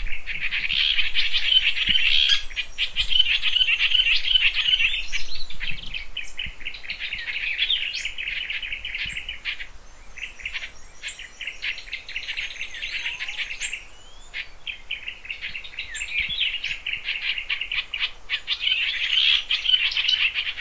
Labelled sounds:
Cape Batis (Batis capensis)